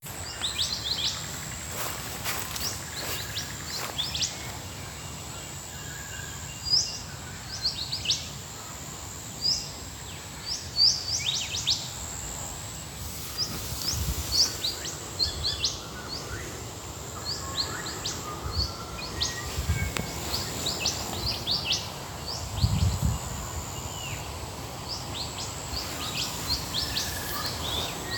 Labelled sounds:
Australian Golden Whistler (Pachycephala pectoralis)
- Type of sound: song
- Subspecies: pectoralis
- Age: adult
- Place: Aspley, Brisbane City, Queensland, Australia
- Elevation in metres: 30
- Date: 2020-03-15 06:33